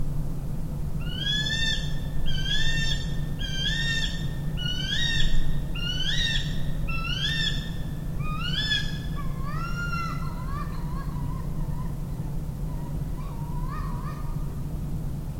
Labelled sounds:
Tawny Owl (Strix aluco)
- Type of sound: call
- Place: Münster, Münster, Nordrhein-Westfalen, Germany
- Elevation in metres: 60
- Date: 2019-10-11 00:30